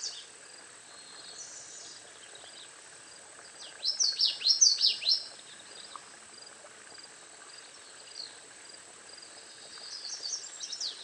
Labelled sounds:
Common Yellowthroat (Geothlypis trichas)
- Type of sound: song